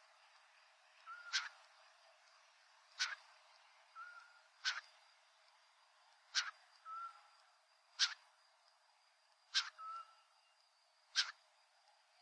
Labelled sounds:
Eurasian Scops Owl (Otus scops)
- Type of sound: begging call